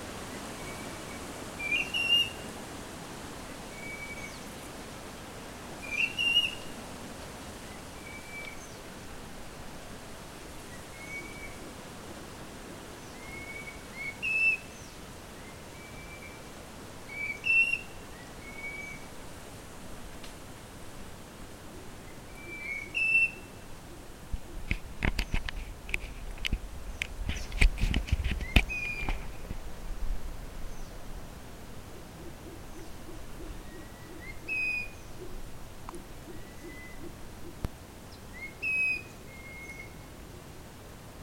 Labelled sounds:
Fan-tailed Cuckoo (Cacomantis flabelliformis)
- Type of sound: call